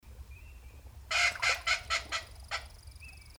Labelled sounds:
Little Bittern (Ixobrychus minutus)
- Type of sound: call
- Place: Paraje Natural Brazo del Este del Guadalquivir, Spain
- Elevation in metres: 0
- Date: 2017-12-21
- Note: grabado a la orilla de una charca flanqueada por una densa pared de juncos